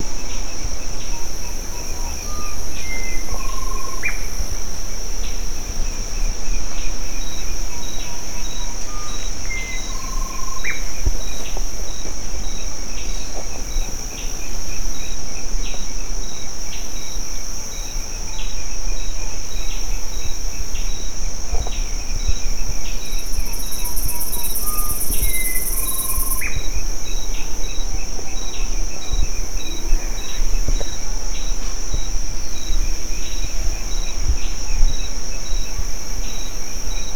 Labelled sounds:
Niceforo's Wren (Thryophilus nicefori)
- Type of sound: song
- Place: DMI Bosque seco del chicamocha, Soatá, Boyacá, Colombia
- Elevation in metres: 1800
- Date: 2019-05-04 17:04